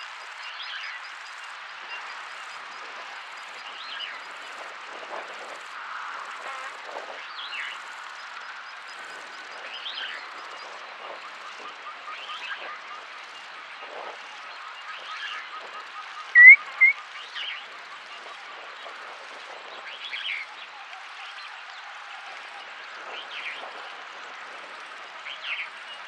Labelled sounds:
Savile's Bustard (Lophotis savilei)
- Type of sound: call